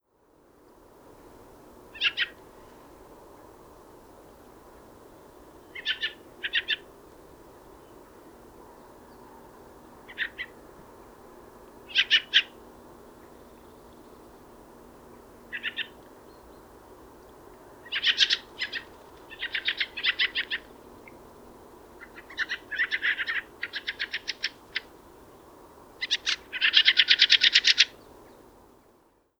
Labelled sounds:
Fieldfare (Turdus pilaris)
- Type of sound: call
- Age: adult
- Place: Uppsala Arrheniusplan (near Uppsala), Uppsala, Uppsala län, Sweden
- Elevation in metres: 10
- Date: 2023-01-01 09:20
- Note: Three birds in a tree. Ony one calling